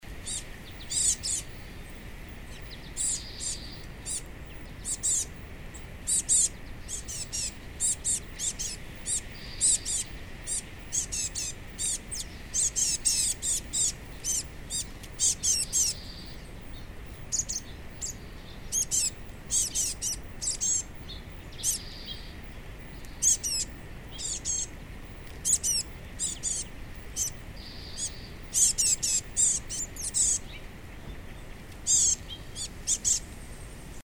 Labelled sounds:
Chestnut-backed Chickadee (Poecile rufescens)
- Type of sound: Begging call
- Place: Samish Island, Skagit Co., WA, United States
- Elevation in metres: 10
- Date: 2009-06-25 16:20
- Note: Calls from recently fledged birds following adult